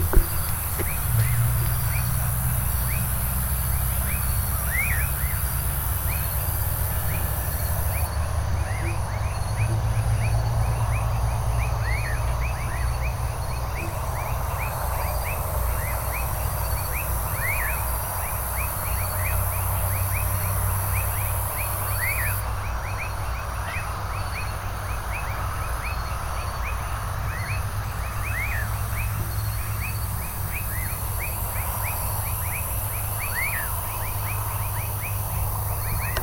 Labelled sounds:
Pauraque (Nyctidromus albicollis)
- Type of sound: song
- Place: Villavicencio, Meta, Colombia
- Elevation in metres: 440
- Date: 2016-10-12 19:30
- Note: Another cut of the same individual as XC38962